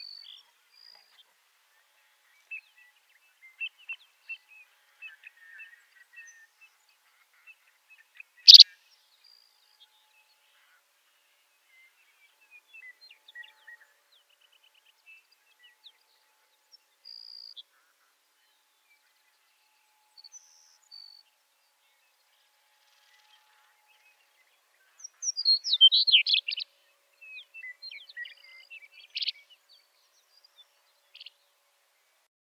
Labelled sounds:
Chestnut-collared Longspur (Calcarius ornatus)